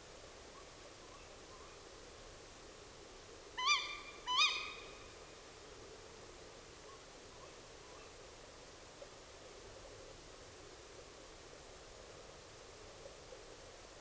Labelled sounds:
Tawny Owl (Strix aluco)
- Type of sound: duet